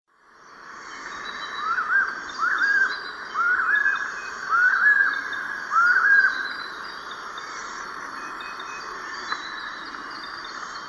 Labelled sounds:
Collared Puffbird (Bucco capensis)
- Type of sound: song
- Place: Sucumbíos: 'Sacha Lodge', n bank Río Napo, Ecuador
- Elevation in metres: 220